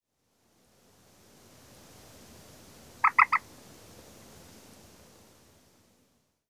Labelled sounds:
Common Moorhen (Gallinula chloropus)
- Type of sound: flight call, nocturnal flight call
- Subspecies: chloropus
- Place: Jiuduansha Wetland National Nature Reserve, Shanghai, China
- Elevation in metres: 0
- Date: 2023-09-07 22:15